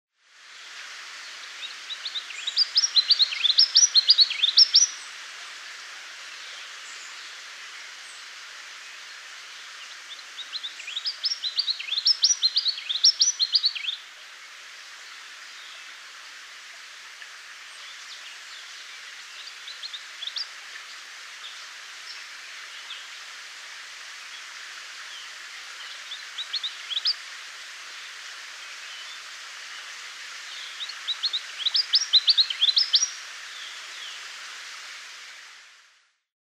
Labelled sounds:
Victorin's Warbler (Cryptillas victorini)
- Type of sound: song
- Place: Grootvaderbosch Nature reserve, Western Cape, South Africa
- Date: 2017-09-28 10:00